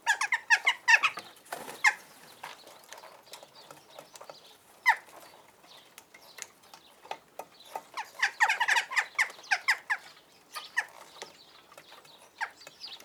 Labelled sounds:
Western Jackdaw (Coloeus monedula)